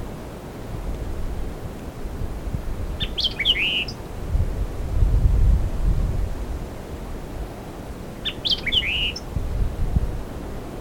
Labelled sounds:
White-eyed Vireo (Vireo griseus)
- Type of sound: song